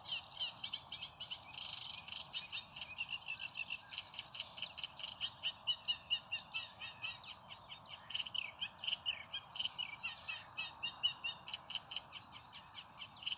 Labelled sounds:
Eurasian Reed Warbler (Acrocephalus scirpaceus)
- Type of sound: song